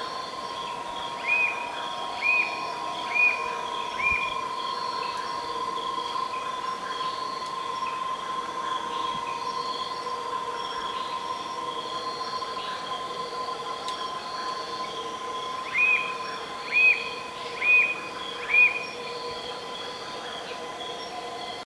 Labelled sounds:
Brigida's Woodcreeper (Hylexetastes brigidai)
- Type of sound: song